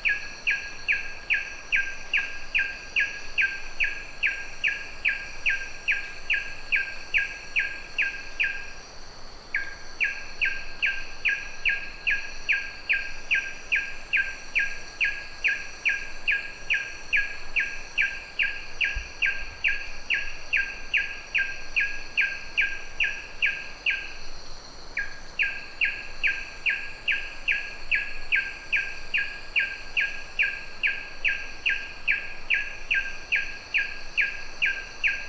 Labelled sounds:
Pin-striped Tit-Babbler (Mixornis gularis)
- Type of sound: song